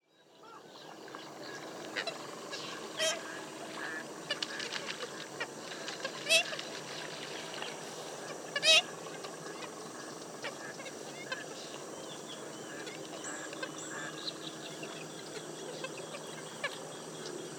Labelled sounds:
Grey-headed Swamphen (Porphyrio poliocephalus)
- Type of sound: call
- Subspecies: viridis
- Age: adult
- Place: Tram Chim National Park, Vietnam
- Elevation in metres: 0
- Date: 2024-01-07 08:00